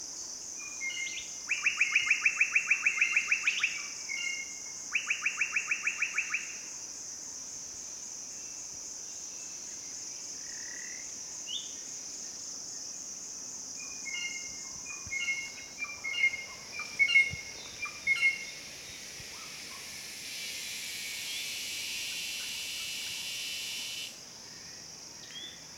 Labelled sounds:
Greater Racket-tailed Drongo (Dicrurus paradiseus)
- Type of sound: song
- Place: Tambon Udom Sap, Amphoe Wang Nam Khiao, Chang Wat Nakhon Ratchasima, Thailand
- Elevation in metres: 400
- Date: 2014-03-12 08:00